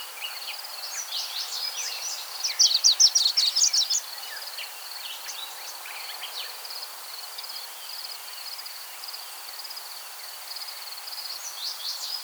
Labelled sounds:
Wilson's Warbler (Cardellina pusilla)